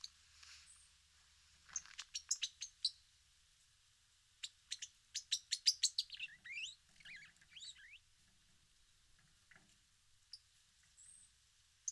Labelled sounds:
Pyrrhuloxia (Cardinalis sinuatus)
- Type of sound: song